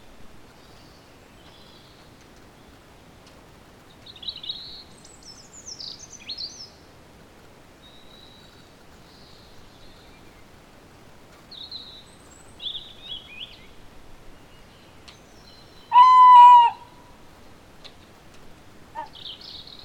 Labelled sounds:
Tawny Owl (Strix aluco)
- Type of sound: song